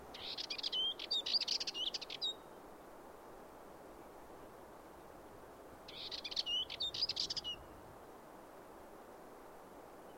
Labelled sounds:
Subalpine Warbler (Sylvia cantillans)
- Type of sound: song
- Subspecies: iberiae
- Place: Saint-Guilhem-le-Désert, Hérault, Occitanie, France
- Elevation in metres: 280
- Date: 2019-04-15 12:30
- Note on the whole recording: Complete long sequence. Same bird as in XC466999